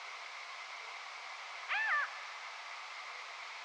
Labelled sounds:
Mediterranean Gull (Ichthyaetus melanocephalus)
- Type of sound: nocturnal flight call
- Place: Augan, Morbihan, Bretagne, France
- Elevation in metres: 90
- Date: 2020-04-12 02:00